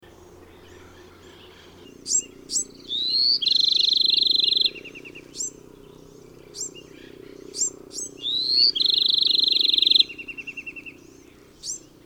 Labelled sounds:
Bewick's Wren (Thryomanes bewickii)
- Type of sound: song
- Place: Driver's Flat Road, Placer County, California, United States
- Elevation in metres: 500
- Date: 2014-04-30 06:04
- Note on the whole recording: different individual from the one on the previous (05:41) recording